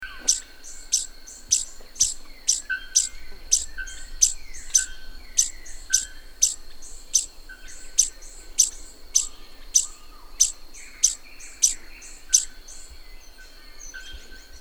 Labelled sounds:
Purple-crowned Plovercrest (Stephanoxis loddigesii)
- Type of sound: song
- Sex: male
- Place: Intervales State Park, São Paulo, Brazil
- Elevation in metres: 850
- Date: 2015-12-08 08:00